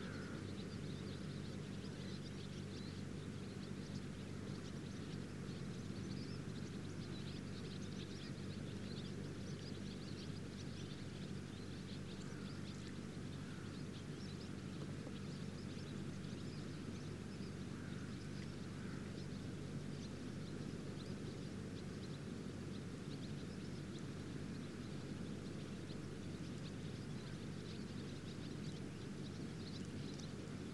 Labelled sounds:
Barn Swallow (Hirundo rustica)
- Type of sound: call